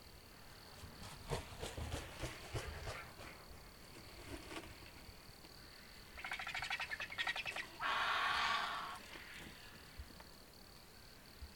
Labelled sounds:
Griffon Vulture (Gyps fulvus)
- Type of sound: call